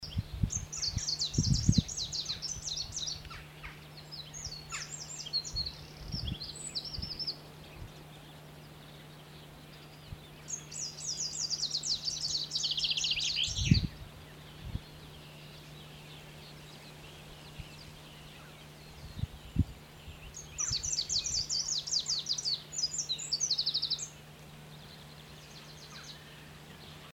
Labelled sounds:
Greenish Warbler (Phylloscopus trochiloides)
- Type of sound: song
- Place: Mörbylånga, Kalmar län, Sweden
- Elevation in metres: 10
- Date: 2015-06-09 06:30
- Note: Frequently perfectly imitating song of Eurasian wren. Audio extracted from video captured with Canon Eos 6D